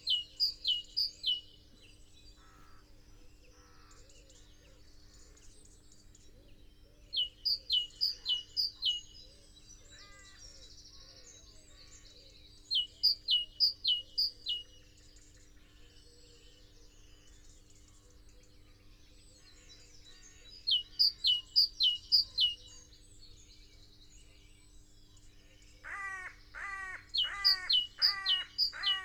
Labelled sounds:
Great Tit (Parus major)